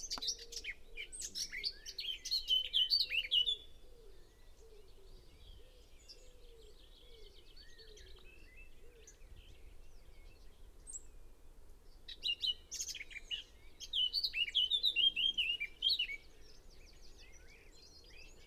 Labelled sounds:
Eurasian Blackcap (Sylvia atricapilla)
- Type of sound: song